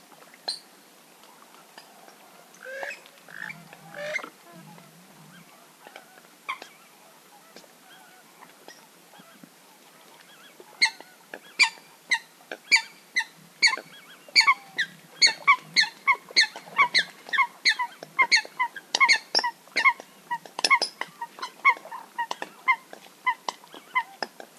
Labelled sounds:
Eurasian Coot (Fulica atra)
- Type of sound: call